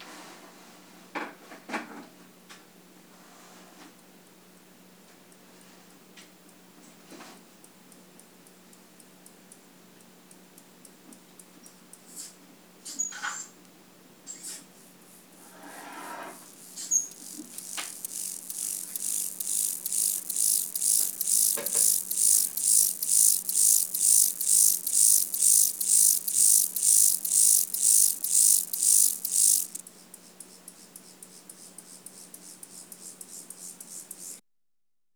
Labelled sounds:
Chorthippus mollis
- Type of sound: calling song